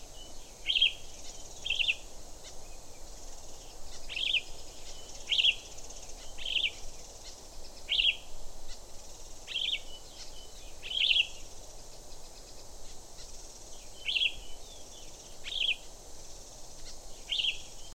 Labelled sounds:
Sombre Greenbul (Andropadus importunus)
- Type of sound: song